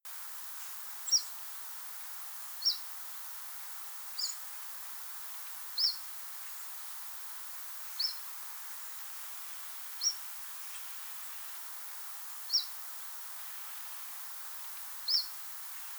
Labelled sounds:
Common Chiffchaff (Phylloscopus collybita)
- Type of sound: call
- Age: juvenile
- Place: Arnhem, Arnhem, Gelderland, Netherlands
- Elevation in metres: 50
- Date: 2016-09-13 08:53